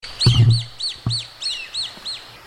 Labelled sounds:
White-collared Swift (Streptoprocne zonaris)
- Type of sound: song
- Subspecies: zonaris
- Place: Reserva Biológica do Aguaí, Nova Veneza, Santa Catarina, Santa Catarina, Brazil
- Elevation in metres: 320
- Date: 2013-11-16 16:30
- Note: Flying